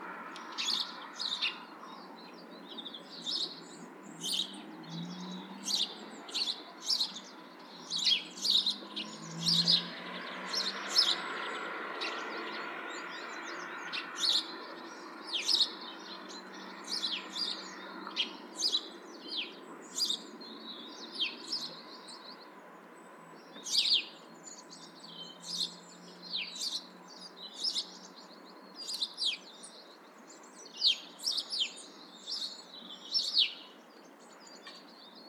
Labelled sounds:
House Sparrow (Passer domesticus)
- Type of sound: call
- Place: Bobingen / Schwettinger -in Bayern, Germany
- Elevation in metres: 516
- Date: 2022-02-13